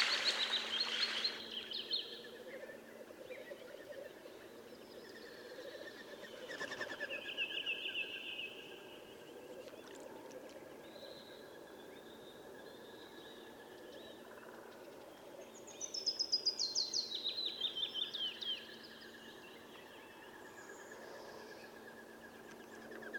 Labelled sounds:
Common Goldeneye (Bucephala clangula)